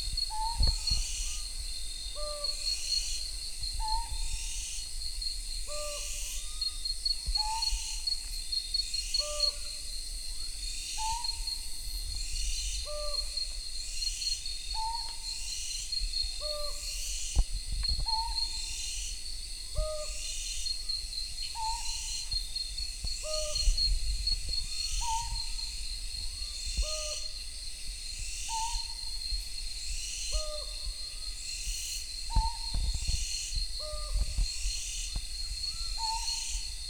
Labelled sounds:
Little Sumba Hawk-Owl (Ninox sumbaensis)
- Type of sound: call